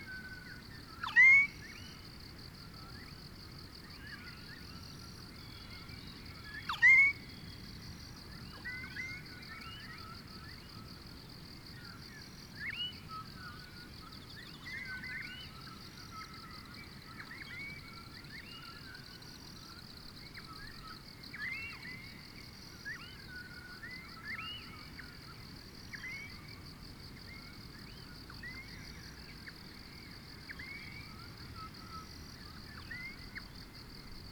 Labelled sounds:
Pied Currawong (Strepera graculina)
- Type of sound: call